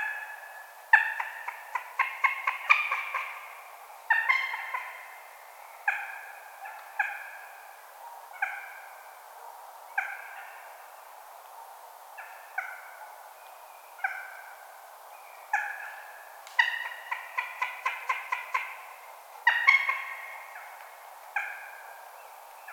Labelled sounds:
Northern Goshawk (Accipiter gentilis)